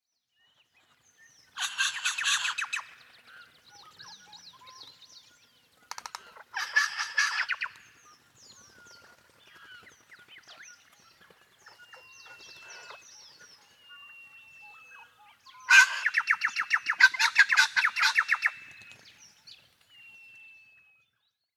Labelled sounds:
Red Wattlebird (Anthochaera carunculata)
- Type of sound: song
- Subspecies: carunculata
- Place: Gluepot, South Australia, Australia
- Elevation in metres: 70
- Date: 2016-08-31 08:30